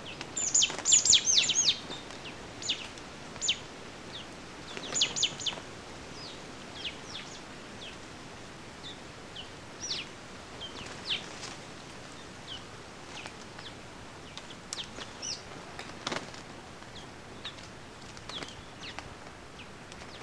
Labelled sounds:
Mountain Bulbul (Ixos mcclellandii)
- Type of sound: call